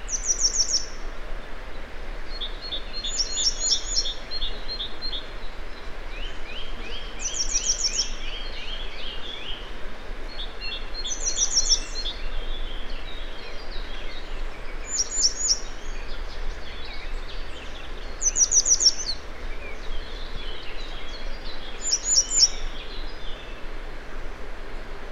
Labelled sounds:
Grey Wagtail (Motacilla cinerea)
- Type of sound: song